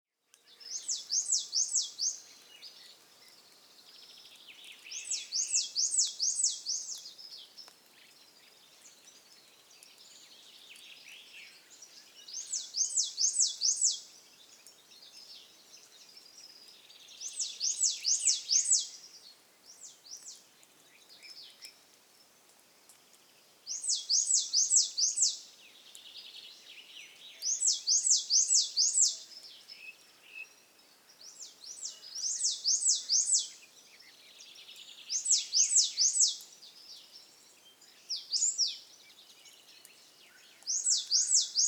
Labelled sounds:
Coal Tit (Periparus ater)
- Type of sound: song
- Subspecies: phaeonotus
- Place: Khakestar, Razavi Khorasan Province, Iran
- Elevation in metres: 2000
- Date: 2022-05-03 13:15
- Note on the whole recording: High-pas filtered. r05 + clippy em272